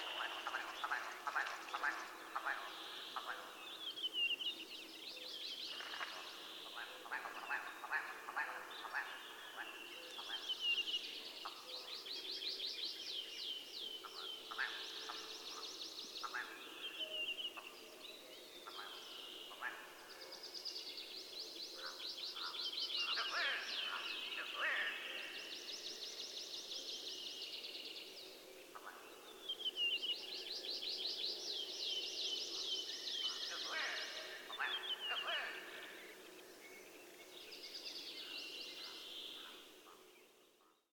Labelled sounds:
Willow Ptarmigan (Lagopus lagopus)